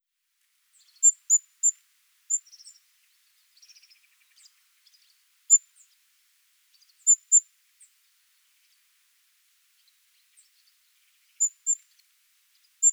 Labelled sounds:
Common Firecrest (Regulus ignicapilla)
- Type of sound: call
- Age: adult
- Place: León (near Méizara), León, Castilla y León, Spain
- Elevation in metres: 850
- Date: 2024-02-15 8:20
- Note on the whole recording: Bird calling while feeding in a Holm oak